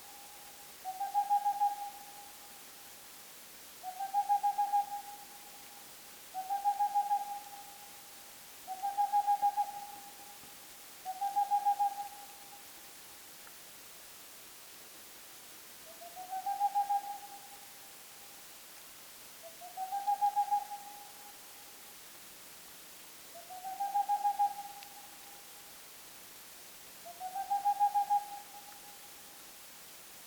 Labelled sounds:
Boreal Owl (Aegolius funereus)